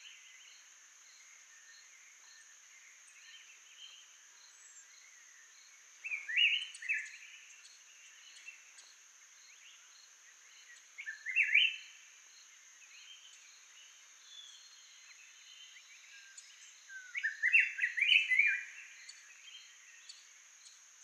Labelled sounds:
Yellow Grosbeak (Pheucticus chrysopeplus)
- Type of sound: song